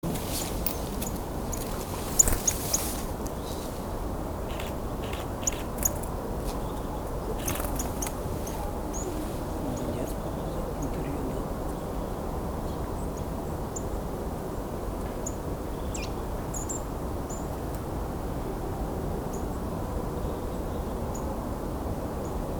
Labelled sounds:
Eurasian Nuthatch (Sitta europaea)
- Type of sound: call
- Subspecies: asiatica
- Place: Cheboksary, Zvenigovsky District, Mari El Republic, Russian Federation
- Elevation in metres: 60
- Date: 2014-03-02 13:00